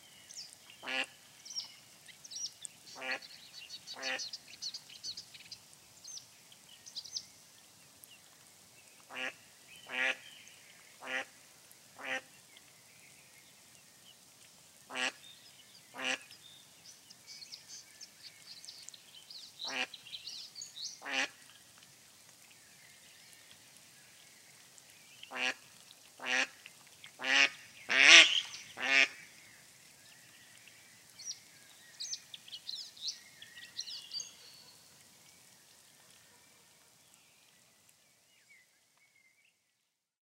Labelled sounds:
Mallard (Anas platyrhynchos)
- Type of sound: call